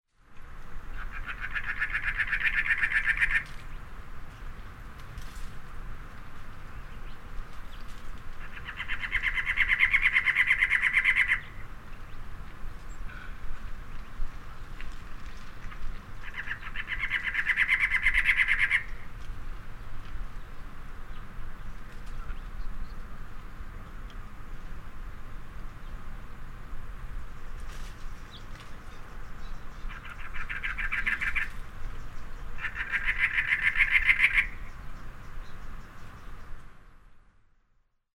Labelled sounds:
Cactus Wren (Campylorhynchus brunneicapillus)
- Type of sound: song
- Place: Seneca St, Tucson, Pima County, Arizona, United States
- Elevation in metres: 750
- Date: 2018-09-15 08:20
- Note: Singing from a cholla cactus in urban desert habitat. Some filtering applied to mitigate background noise